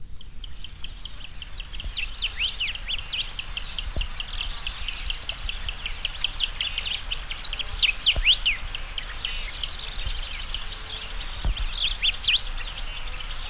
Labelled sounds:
Streak-fronted Thornbird (Phacellodomus striaticeps)
- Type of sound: call
- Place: Comarapa, Santa Cruz, Bolivia
- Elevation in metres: 1700
- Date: 1994-12-24 09:00
- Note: ID certainty 90%. (Archiv. tape 26 side B track 4 seq. B)